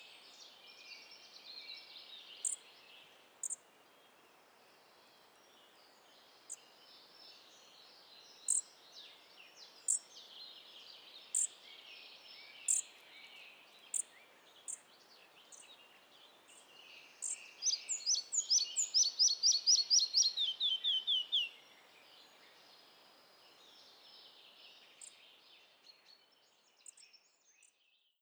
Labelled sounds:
Red-breasted Flycatcher (Ficedula parva)